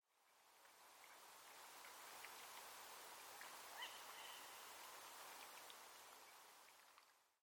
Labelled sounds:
Long-eared Owl (Asio otus)
- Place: Gmina Goczałkowice-Zdrój (near Chybie), Cieszyn County, Silesian Voivodeship, Poland
- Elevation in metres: 260
- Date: 2021-11-21 17:00
- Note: Rallidae?